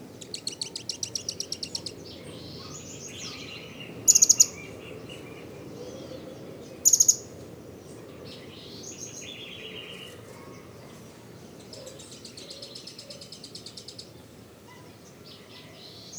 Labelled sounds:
White-crested Tyrannulet (Serpophaga subcristata)
- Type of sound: call, song
- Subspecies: straminea
- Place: Caxambu, Minas Gerais, Brazil
- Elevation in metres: 900
- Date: 2022-07-29 08:25